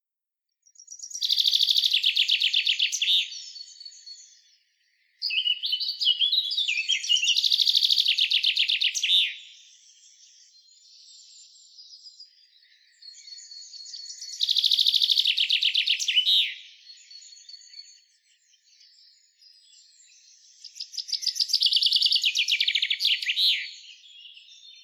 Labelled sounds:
Common Chaffinch (Fringilla coelebs)
- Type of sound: song
- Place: Essen-Werden, Ruhrgebiet, Nordrhein-Westfalen, Germany
- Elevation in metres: 50
- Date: 2015-05-03 05:23